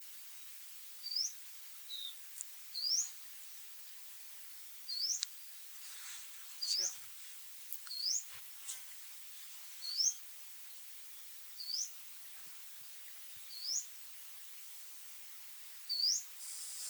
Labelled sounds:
Tytler's Leaf Warbler (Phylloscopus tytleri)
- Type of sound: call
- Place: Mullodi, Chikkamagaluru, Karnataka, India
- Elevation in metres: 1900
- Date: 2016-12-29 17:00